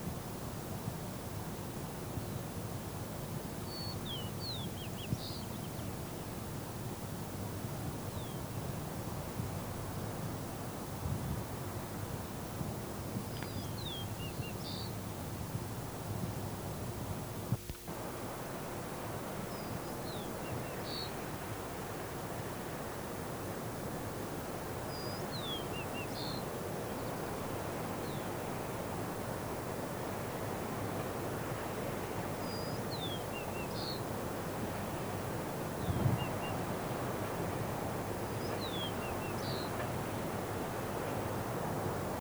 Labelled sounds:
Rufous-collared Sparrow (Zonotrichia capensis)
- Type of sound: song